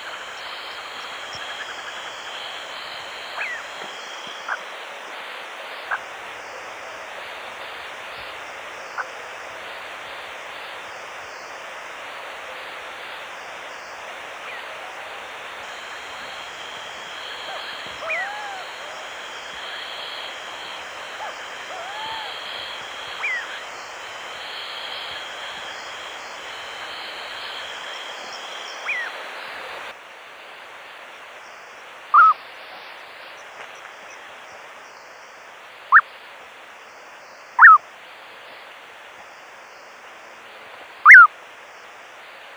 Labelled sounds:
Pygmy Nightjar (Nyctipolus hirundinaceus)